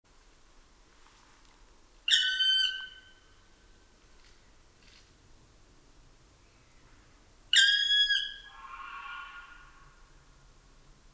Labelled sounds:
Black Woodpecker (Dryocopus martius)
- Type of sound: song
- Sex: male
- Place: Gmina Leoncin, Nowy Dwór Mazowiecki County, Masovian Voivodeship, Poland
- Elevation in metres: 70
- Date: 2016-02-26 15:00
- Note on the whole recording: Lonely male